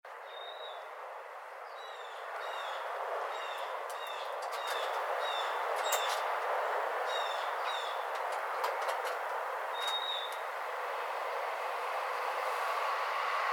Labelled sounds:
Hermit Thrush (Catharus guttatus)
- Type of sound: call, teer
- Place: Ernest Oros Nature Preserve, Avenel, New Jersey, United States
- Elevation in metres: 0
- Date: 2020-12-23 07:00